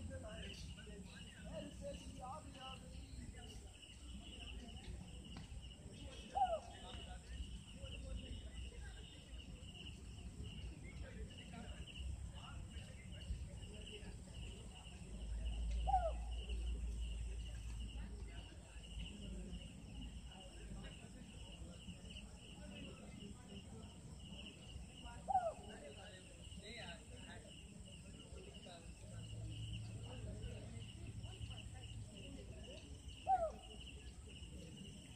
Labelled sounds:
Collared Scops Owl (Otus lettia)
- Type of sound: call